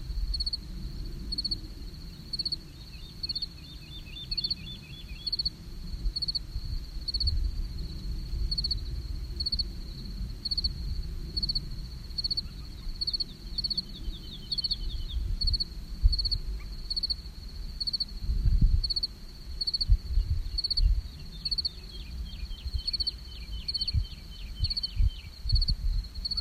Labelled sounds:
Woodlark (Lullula arborea)
- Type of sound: song